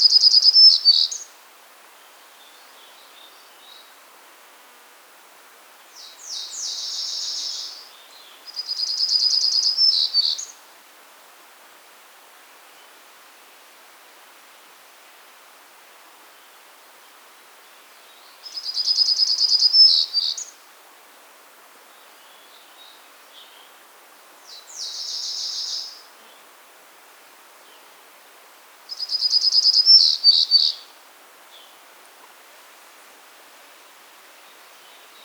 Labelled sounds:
Townsend's Warbler (Setophaga townsendi)
- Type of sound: song